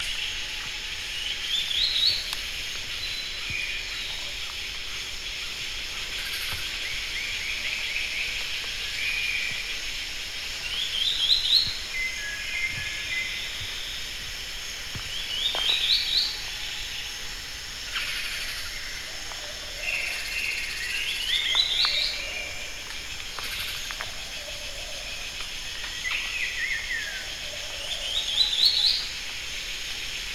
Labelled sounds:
Wedge-billed Woodcreeper (Glyphorynchus spirurus)
- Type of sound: song
- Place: Gareno Lodge, Napo, Ecuador
- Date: 2006-02-17 10:00
- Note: ID certainty 100%. (Archiv. tape 192 side B track 39 seq. A)